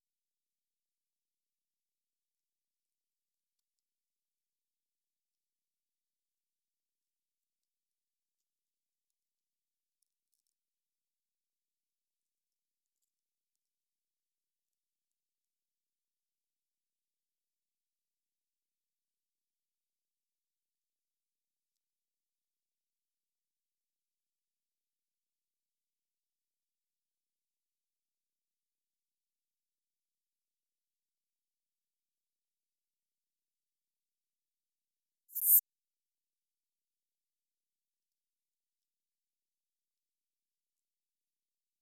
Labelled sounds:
Exposed Saddle Bush-cricket (Synephippius obvius)
- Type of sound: calling song